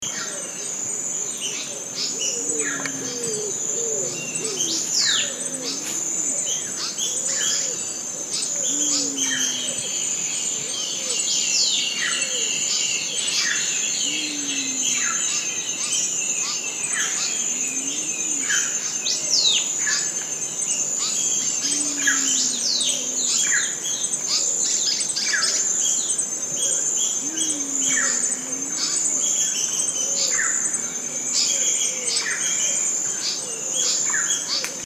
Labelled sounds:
Tanimbar Monarch (Carterornis castus)
- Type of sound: call, song
- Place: Tanimbar Islands: Site 1 Yamdena, Maluku, Indonesia
- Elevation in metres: 40
- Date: 2012-08-19 10:15
- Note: The monarch is giving the "wit-teu" calls and almost certainly the nasal calls that are right through the cut. This taxon is often now called Loetoe Monarch, and considered to be a different species to White-naped Monarch senso stricto